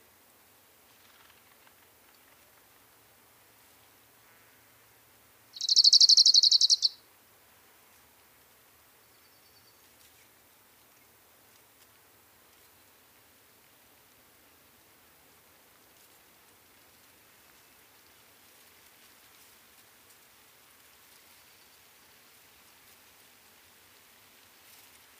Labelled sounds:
Orange-crowned Warbler (Leiothlypis celata)
- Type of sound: song